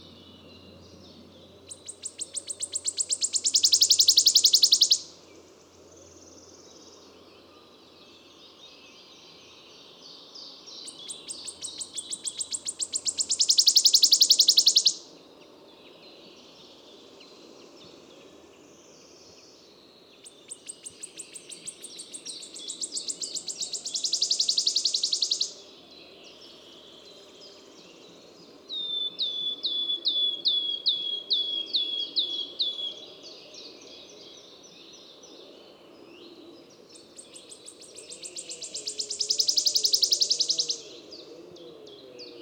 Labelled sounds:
Wood Warbler (Phylloscopus sibilatrix)
- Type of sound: song
- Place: Kurmenes pagasts, Latvia
- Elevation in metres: 50
- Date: 2006-05-03 07:45